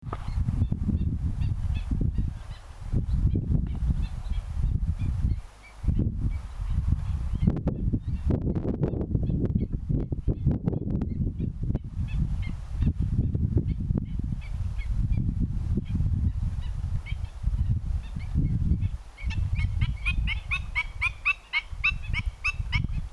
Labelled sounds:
Black-winged Stilt (Himantopus himantopus)
- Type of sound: call
- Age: adult
- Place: Soutpan area, Soutpan, Free State, South Africa
- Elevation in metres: 1200
- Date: 2022-06-13 14:00